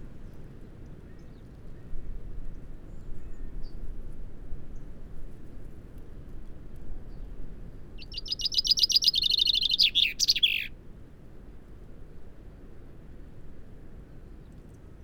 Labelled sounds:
Common Chaffinch (Fringilla coelebs)